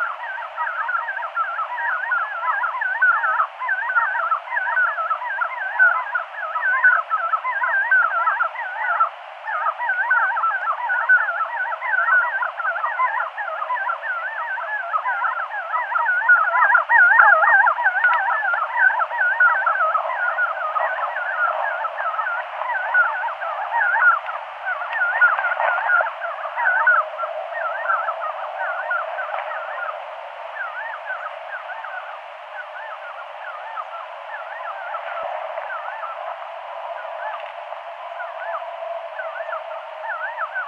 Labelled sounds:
Puna Tinamou (Tinamotis pentlandii)
- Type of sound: song